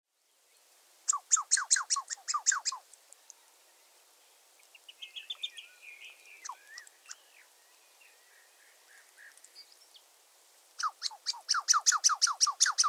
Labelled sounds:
Common Shelduck (Tadorna tadorna)
- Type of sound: call
- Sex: male
- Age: juvenile
- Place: Lümanda vald, Saaremaa, Estonia
- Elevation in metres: 0
- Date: 2017-05-30 19:05
- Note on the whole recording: Two small chicks and male Recorded from webcam Beaver (Kobras), Lümanda vald, Saaremaa, Estonia